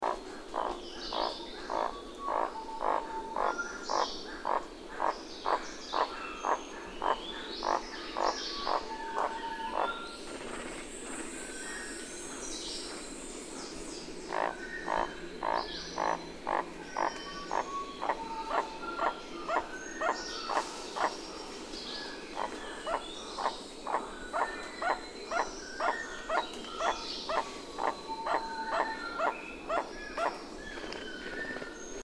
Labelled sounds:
Blue-throated Toucanet (Aulacorhynchus caeruleogularis)
- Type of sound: song
- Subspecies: caeruleogularis
- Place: Costa Rica Puntarenas, Costa Rica
- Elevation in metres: 1400
- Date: 2013-05-30 05:41